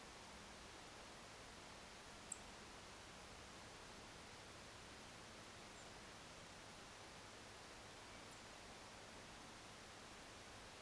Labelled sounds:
Song Thrush (Turdus philomelos)
- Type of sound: flight call, nocturnal flight call
- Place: Tjele, Viborg Municipality, Central Denmark Region, Denmark
- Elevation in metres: 10
- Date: 2021-09-22 04:30